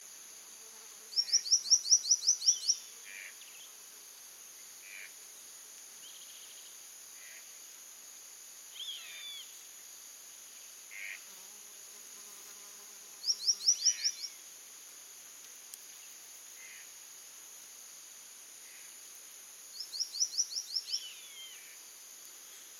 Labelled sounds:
Creamy-bellied Gnatcatcher (Polioptila lactea)
- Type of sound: song
- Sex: male
- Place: Anita Garibaldi, Santa Catarina, Brazil
- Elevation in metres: 750
- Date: 2014-01-24 10:00